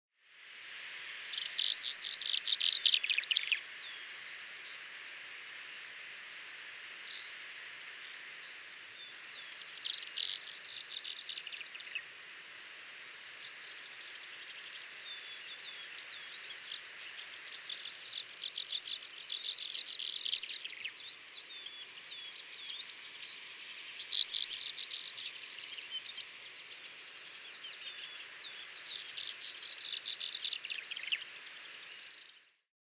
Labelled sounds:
Chilean Swallow (Tachycineta leucopyga)
- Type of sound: song
- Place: Termas de Chillan, VIII Región, Chile
- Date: 2018-12-01 20:00